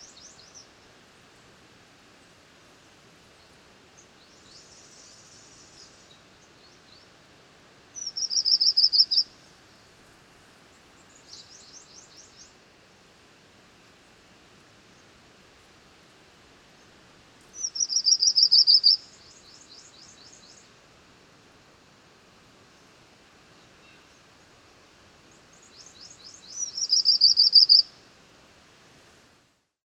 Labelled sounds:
Bar-tailed Treecreeper (Certhia himalayana)